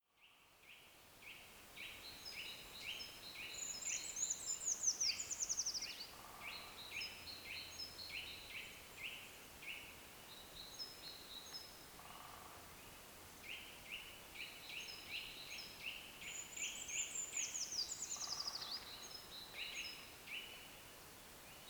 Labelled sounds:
Eurasian Treecreeper (Certhia familiaris)
- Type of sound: call, song
- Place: Naturpark Stromberg-Heuchelberg, Baden-Württemberg, Germany
- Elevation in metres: 400
- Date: 2017-02-18 13:10